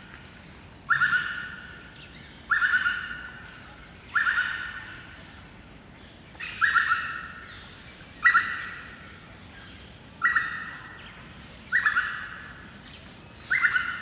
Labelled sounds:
Great Slaty Woodpecker (Mulleripicus pulverulentus)
- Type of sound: call